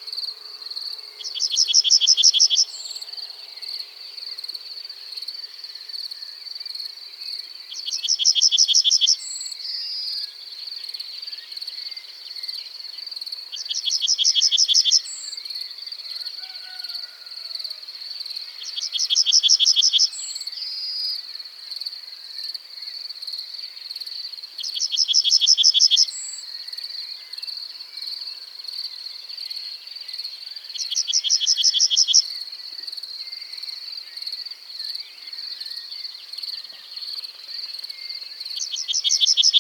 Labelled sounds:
Yellowhammer (Emberiza citrinella)
- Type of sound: song